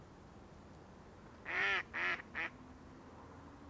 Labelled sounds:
Mallard (Anas platyrhynchos)
- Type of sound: call
- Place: Gmina Rydzyna (near Dąbcze), leszczyński, Greater Poland Voivodeship, Poland
- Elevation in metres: 90
- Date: 2021-09-02 20:06
- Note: Small artificial water reservoir. Left recorder Zoom H1n. No edit